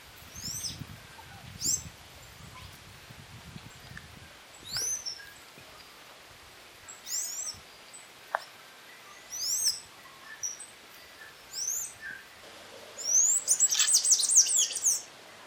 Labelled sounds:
Palm Tanager (Thraupis palmarum)
- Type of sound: call, song
- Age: adult
- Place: Cristianópolis, Fazenda Marco Polo - Goiás, Brazil
- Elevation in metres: 800
- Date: 2022-07-09 9:51